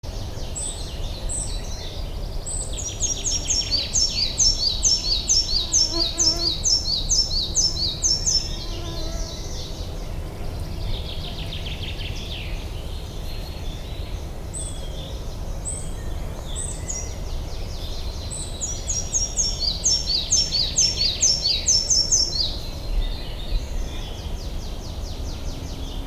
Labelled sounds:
Red-breasted Flycatcher (Ficedula parva)
- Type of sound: song
- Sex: male
- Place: Urzhumka, Zvenigovsky District, Mari El Republic, Russian Federation
- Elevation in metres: 60
- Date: 2014-05-22 09:00